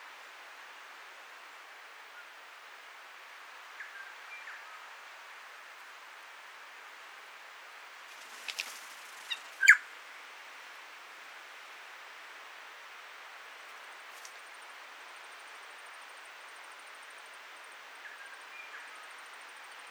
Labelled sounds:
New Zealand Bellbird (Anthornis melanura)
- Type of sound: song